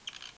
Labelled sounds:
Black-backed Woodpecker (Picoides arcticus)
- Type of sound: call
- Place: Siskiyou County, California, United States
- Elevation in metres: 1800
- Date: 2021-05-29 06:00
- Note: Believe this is the "rasp" call, heard plenty of "kip" calls minutes prior